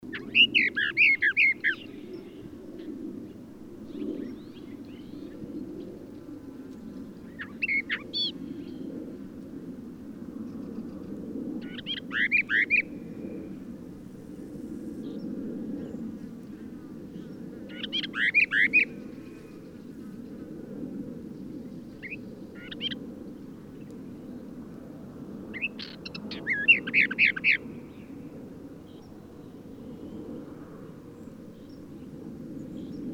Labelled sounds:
Western Orphean Warbler (Curruca hortensis)
- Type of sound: song
- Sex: male
- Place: Bellaguarda, Les Solanes, Les Garrigues, Catalunya, Spain
- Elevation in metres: 650
- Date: 2014-06-23 08:37
- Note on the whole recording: abandoned olive grove. Same bird in XC206238